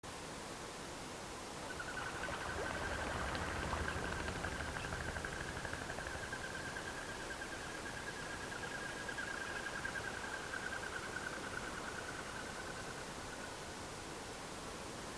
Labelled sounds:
Common Goldeneye (Bucephala clangula)
- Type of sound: wing noise in flight
- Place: Momskiy Natsional'nyy Ulus, Sakha Republic, Russian Federation
- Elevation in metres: 500
- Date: 2021-06-12 15:00